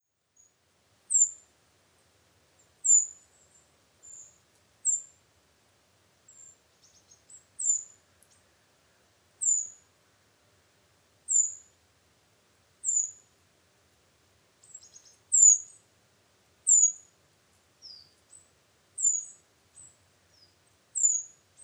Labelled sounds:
Eurasian Treecreeper (Certhia familiaris)
- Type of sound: call
- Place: Sönnerstgrundet, Umeå, Västerbottens län, Sweden
- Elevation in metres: 0
- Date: 2022-09-03 19:00